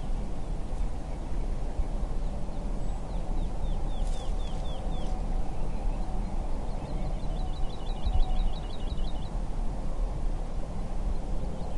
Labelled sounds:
Woodlark (Lullula arborea)
- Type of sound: song